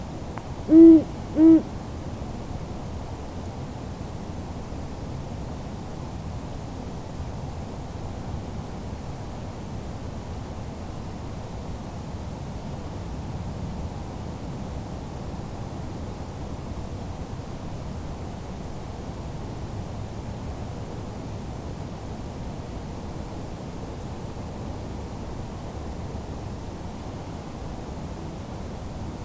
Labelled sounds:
Great Horned Owl (Bubo virginianus)
- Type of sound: call
- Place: Chaney Trail/2N50 intersection, Angeles National Forest, Los Angeles County, California, United States
- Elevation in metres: 650
- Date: 2018-01-25 19:23